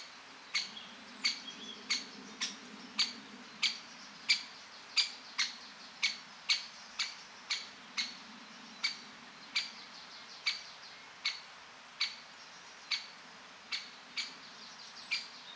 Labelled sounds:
Great Spotted Woodpecker (Dendrocopos major)
- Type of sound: call